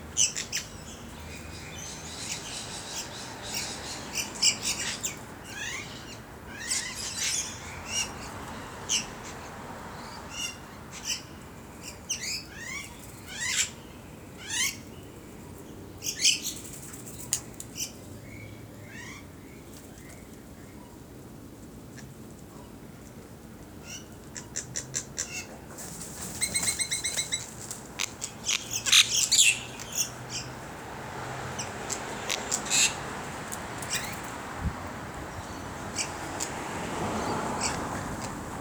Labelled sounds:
Common Myna (Acridotheres tristis)
- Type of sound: song